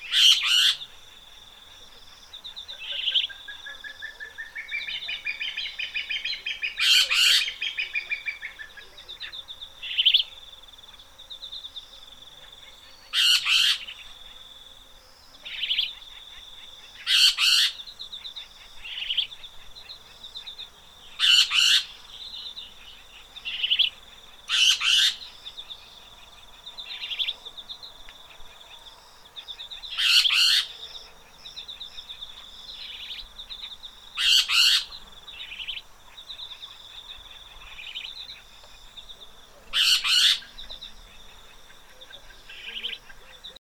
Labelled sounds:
Miombo Blue-eared Starling (Lamprotornis elisabeth)
- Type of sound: call